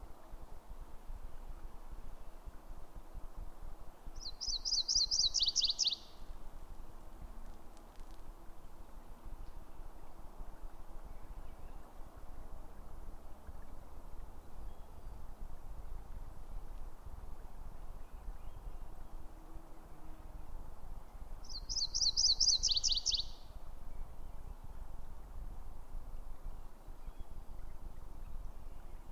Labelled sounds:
MacGillivray's Warbler (Geothlypis tolmiei)
- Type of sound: song
- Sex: male
- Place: Adanac Road, Hillcrest Mines, Alberta, Canada
- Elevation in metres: 1300
- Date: 2016-06-26 12:32